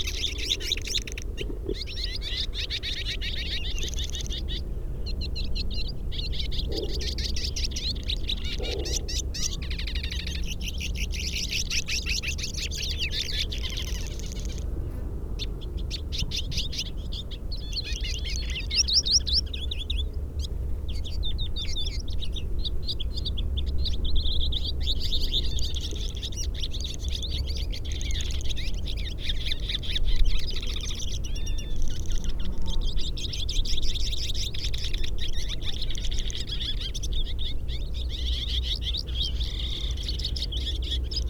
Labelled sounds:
Ethiopian Swallow (Hirundo aethiopica)